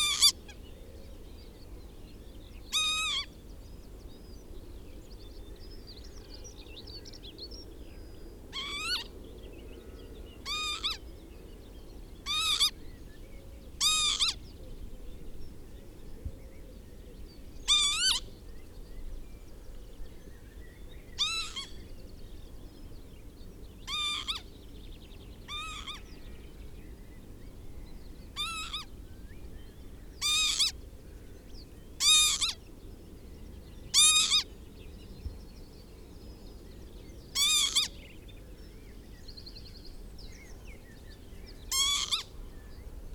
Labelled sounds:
Northern Lapwing (Vanellus vanellus)